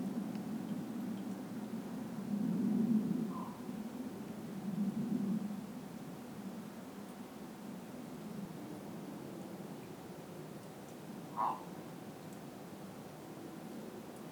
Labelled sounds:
Eurasian Bittern (Botaurus stellaris)
- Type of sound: flight call
- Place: Ida Gerhard, Netherlands
- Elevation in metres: 10
- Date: 2021-09-21 00:13